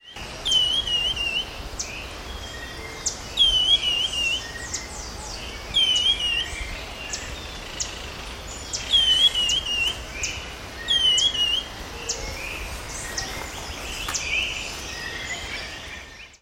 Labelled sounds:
Cinnamon Becard (Pachyramphus cinnamomeus)
- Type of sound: song
- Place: Azulita area Merida, Venezuela
- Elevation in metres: 2500
- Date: 2010-02-10 00:00